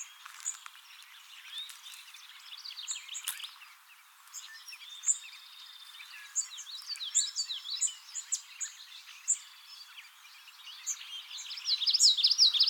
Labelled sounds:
American Yellow Warbler (Setophaga aestiva)